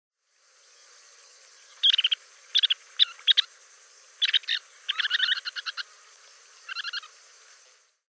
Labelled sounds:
Semipalmated Sandpiper (Calidris pusilla)
- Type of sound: call
- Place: Biolab Road, Canaveral National Seashore, Brevard County, Florida, United States
- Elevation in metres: 0
- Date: 2013-08-17 11:17
- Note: a bird calling from a spread-out flock on shore